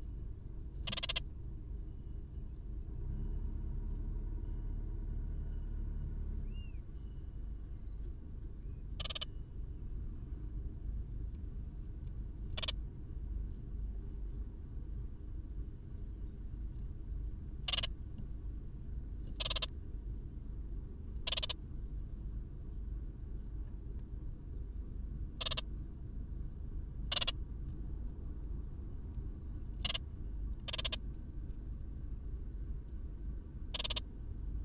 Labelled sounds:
Streak-backed Oriole (Icterus pustulatus)
- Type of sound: call